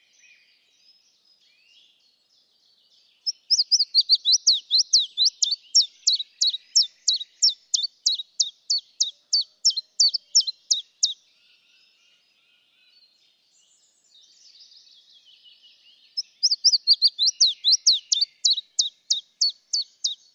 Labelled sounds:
Common Chiffchaff (Phylloscopus collybita)